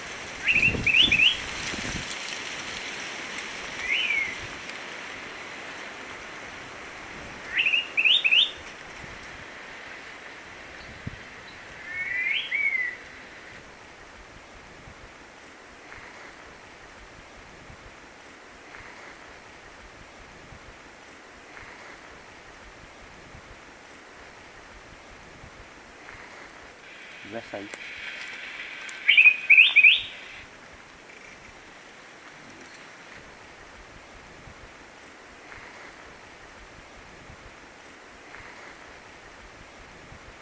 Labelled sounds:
Helmeted Manakin (Antilophia galeata)
- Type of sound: call
- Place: Santana do Riacho, Minas Gerais, Brazil
- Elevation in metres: 1100
- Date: 2017-09-03 10:30